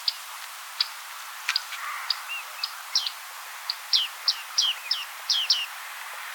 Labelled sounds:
Bearded Reedling (Panurus biarmicus)
- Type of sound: call
- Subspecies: biarmicus
- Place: Nietap, Noordenveld, Drenthe, Netherlands
- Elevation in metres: 0
- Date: 2020-10-17 13:52